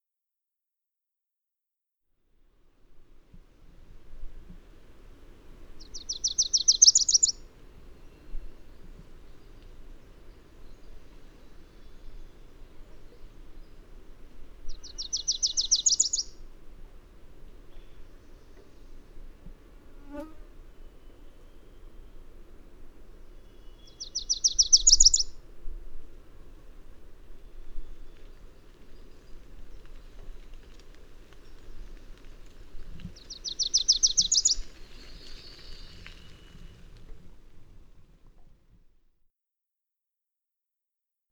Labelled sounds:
Wilson's Warbler (Cardellina pusilla)
- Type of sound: song
- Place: Fraser-Fort George F (near Sinclair Mills), Fraser-Fort George, British Columbia, Canada
- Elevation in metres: 950
- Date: 2017-06-16 08:30
- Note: Bird was calling from higher in a tree along the switchback roads up to the ski hill area